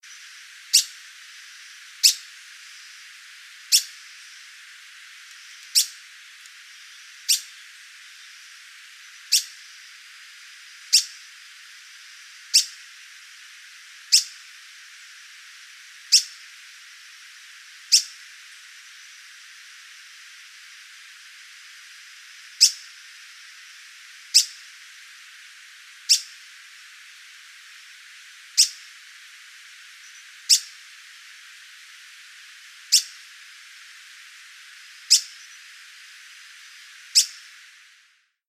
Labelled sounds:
Uniform Treehunter (Thripadectes ignobilis)
- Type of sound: call
- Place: Un Poco del Choco, Pichincha, Ecuador
- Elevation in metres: 900
- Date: 2015-02-10 16:00
- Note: Responding vigorously to random playback of song. Bird foraging low - mid levels, on steep slope in humid submontane evergreen forest